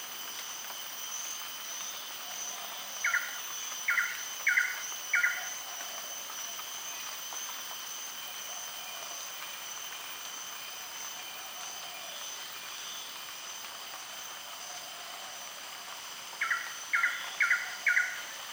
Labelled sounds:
Blue-eared Barbet (Psilopogon duvaucelii)
- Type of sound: call